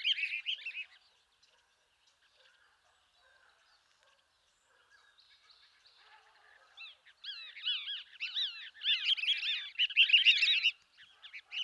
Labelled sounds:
Cassin's Kingbird (Tyrannus vociferans)
- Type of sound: song